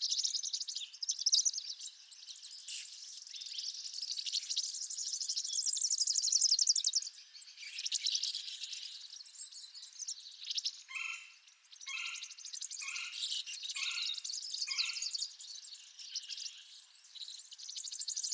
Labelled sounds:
Chipping Sparrow (Spizella passerina)
- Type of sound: subsong